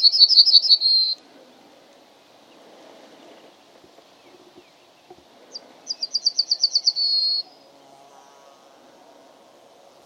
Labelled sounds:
Yellowhammer (Emberiza citrinella)